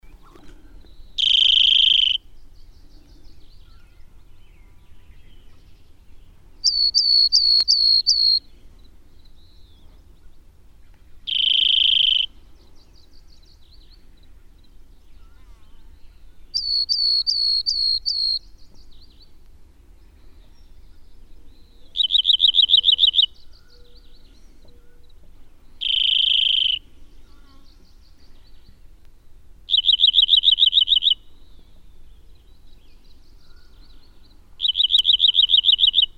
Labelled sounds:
Rock Wren (Salpinctes obsoletus)
- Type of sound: song
- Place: Antelope Valley, Sierra County, California, United States
- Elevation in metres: 1500
- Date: 2000-06-15 06:51
- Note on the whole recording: Same bird as recorded in XC381602, now on a different tree